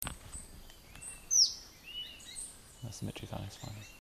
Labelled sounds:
Olive Tufted Flycatcher (Mitrephanes olivaceus)
- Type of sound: call
- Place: Urpuma, Sandillani, PNN Cotapata, La Paz, Bolivia
- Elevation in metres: 1950